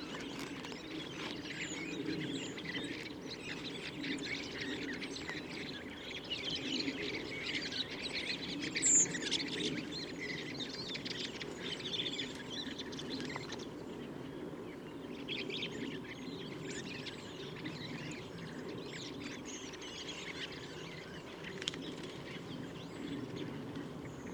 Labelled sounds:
Redwing (Turdus iliacus)